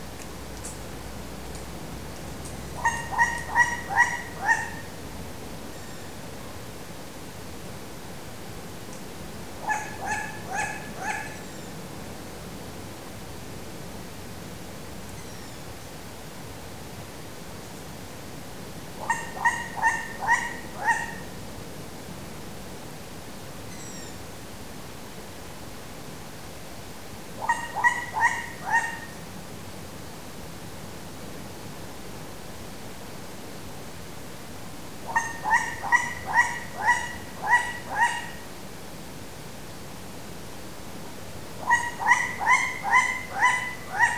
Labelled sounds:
Long-eared Owl (Asio otus)
- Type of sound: call
- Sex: female
- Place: Terceira Island (near Serreta), Açores, Portugal
- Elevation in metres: 60
- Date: 2022-07-10 22:00